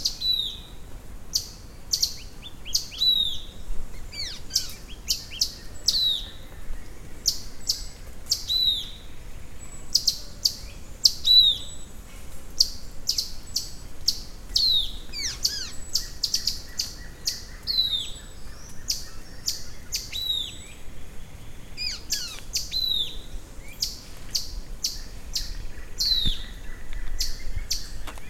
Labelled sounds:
Spot-winged Antbird (Myrmelastes leucostigma)
- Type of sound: call